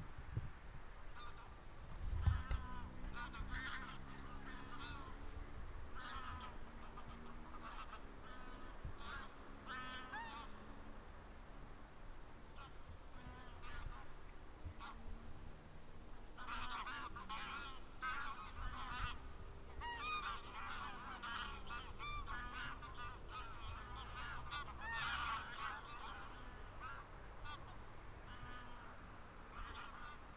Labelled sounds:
Greylag Goose (Anser anser)
- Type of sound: nocturnal flight call